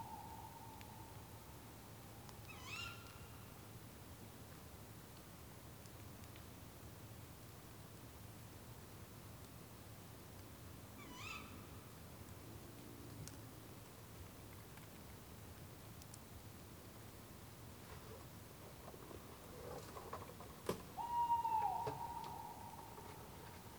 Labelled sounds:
Tawny Owl (Strix aluco)